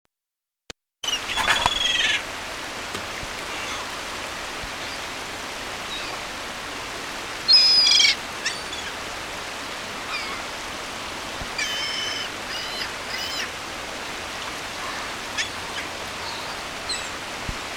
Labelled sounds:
Ring-billed Gull (Larus delawarensis)
- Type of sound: call
- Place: Calipatria, Imperial County, California, United States
- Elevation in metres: -70
- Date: 2018-11-22 03:00
- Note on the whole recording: I am parked and using my car as a blind recording birds at a distance of 60 feet away. A congregation of gulls are occuring along the seawall where water is entering the sea. It seems it is good foraging grounds. Many different RBGUs are captured on this audio, not just one bird